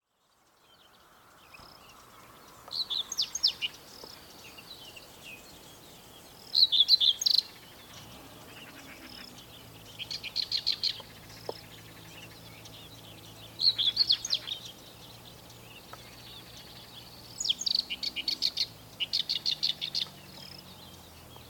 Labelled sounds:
Common Whitethroat (Curruca communis)
- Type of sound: imitation, song, mimicry/imitation
- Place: Sant'Egidio alla Vibrata, TE, Italy
- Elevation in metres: 240
- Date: 2022-05-29 07:30